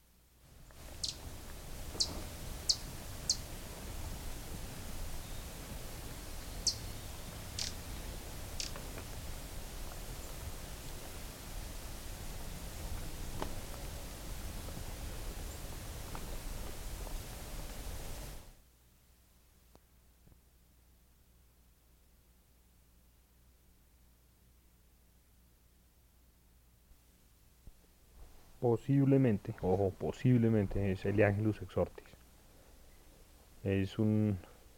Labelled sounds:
Tourmaline Sunangel (Heliangelus exortis)
- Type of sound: call
- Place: La Cristalina, Aranzazu, Caldas, Colombia
- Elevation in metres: 3100
- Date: 2002-02-22